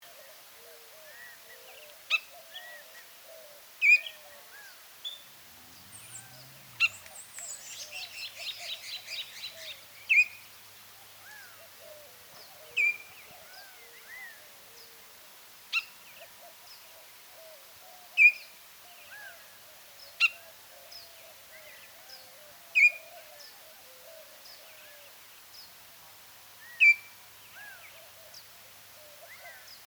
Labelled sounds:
Bullock's Oriole (Icterus bullockii)
- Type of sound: song
- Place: Cibola, La Paz County, Arizona, United States
- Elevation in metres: 70
- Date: 2020-05-22 08:00